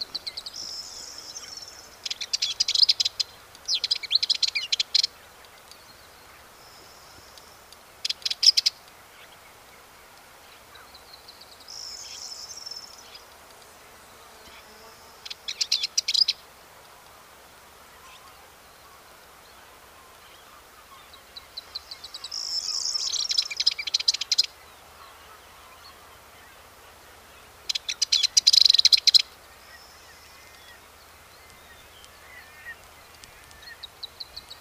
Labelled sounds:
Rüppell's Warbler (Curruca ruppeli)
- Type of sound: song